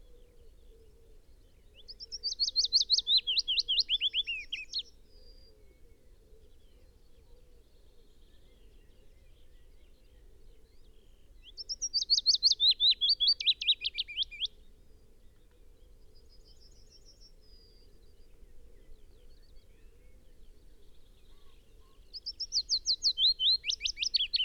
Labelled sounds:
Willow Warbler (Phylloscopus trochilus)
- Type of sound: song